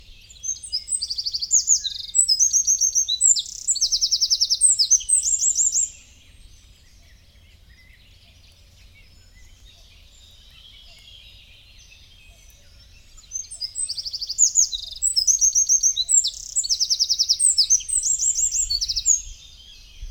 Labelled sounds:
Eurasian Wren (Troglodytes troglodytes)
- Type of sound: song
- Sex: male
- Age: adult
- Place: Kiskőrös, Nyulas, Hungary
- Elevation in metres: 100
- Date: 2023-05-18 08:00